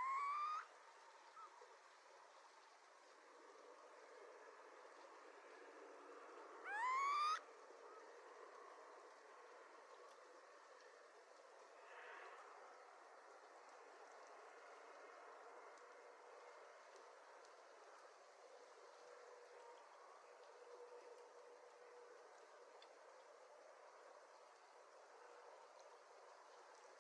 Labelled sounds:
Little Owl (Athene noctua)